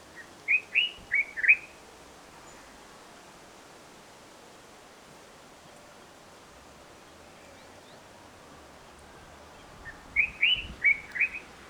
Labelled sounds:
Dark-capped Bulbul (Pycnonotus tricolor)
- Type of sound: song
- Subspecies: layardi
- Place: Research Flats on campus, University of Dar es salaam, Tanzania
- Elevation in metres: 100
- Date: 2018-10-27 14:32